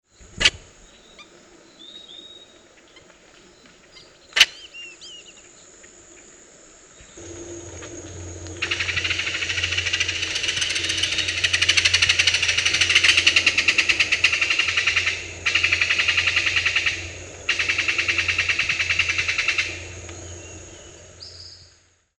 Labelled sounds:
Ringed Kingfisher (Megaceryle torquata)
- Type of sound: flight call
- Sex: male
- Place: Playa del Rey wetlands, Puntarenas, Costa Rica
- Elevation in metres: 10
- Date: 2022-09-12 16:30